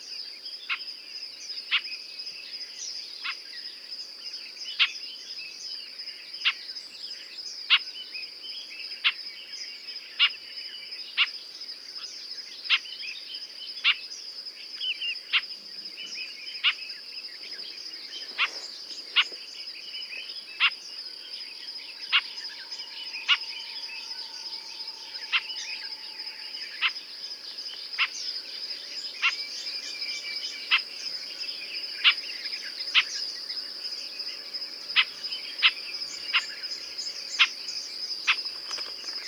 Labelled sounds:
Siberian Rubythroat (Calliope calliope)
- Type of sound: call